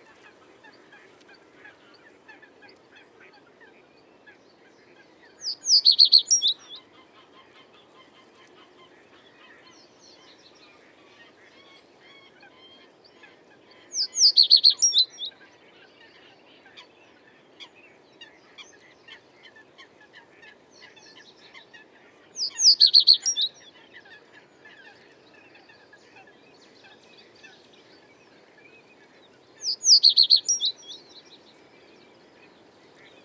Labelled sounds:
Common Reed Bunting (Emberiza schoeniclus)
- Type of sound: song